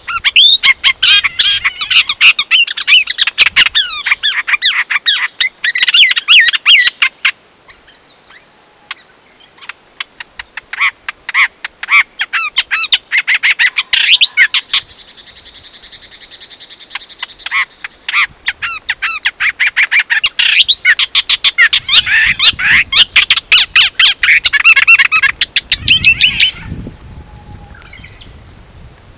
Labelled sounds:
Thick-billed Warbler (Arundinax aedon)
- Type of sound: song